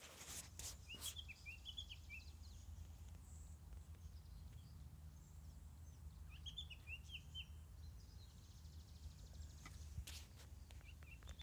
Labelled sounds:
White-browed Scrub Robin (Cercotrichas leucophrys)
- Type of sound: song
- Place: Madibeng, Bojanala, North West, South Africa
- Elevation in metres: 1200
- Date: 2019-11-04 10:05